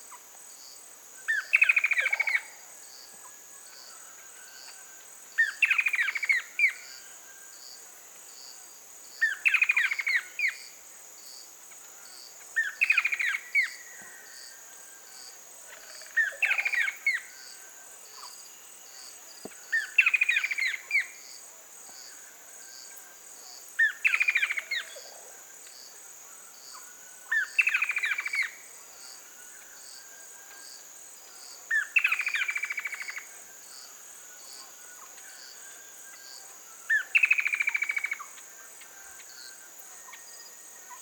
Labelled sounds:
Blackish Antbird (Cercomacroides nigrescens)